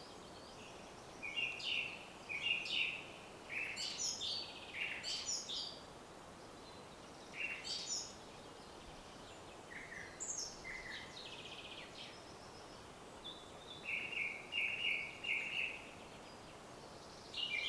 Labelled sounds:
Song Thrush (Turdus philomelos)
- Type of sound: song